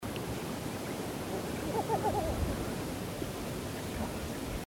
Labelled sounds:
Giant Coot (Fulica gigantea)
- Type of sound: call
- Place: Jujuy: Lagunilla de Pozuelos, Argentina
- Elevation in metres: 3765
- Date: 2009-03-20
- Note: Tape ref. A 302